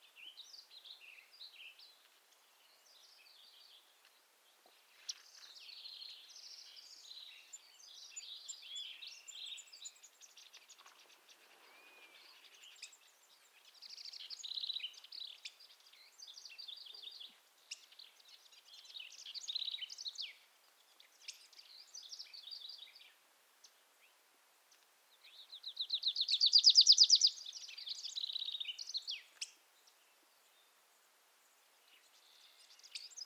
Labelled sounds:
Grace's Warbler (Setophaga graciae)